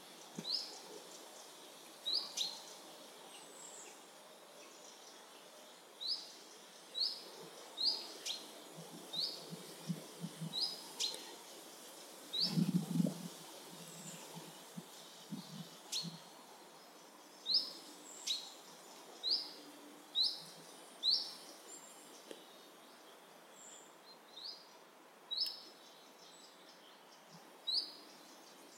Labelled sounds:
Common Chiffchaff (Phylloscopus collybita)
- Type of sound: call